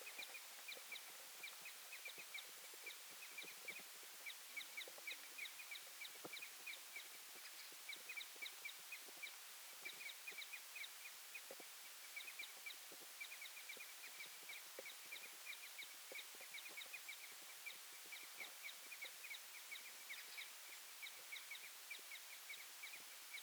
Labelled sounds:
Red Crossbill (Loxia curvirostra)
- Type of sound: alarm call, call
- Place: Bellefontaine, Jura, Bourgogne-Franche-Comté, France
- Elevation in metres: 1200
- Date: 2021-01-01 08:00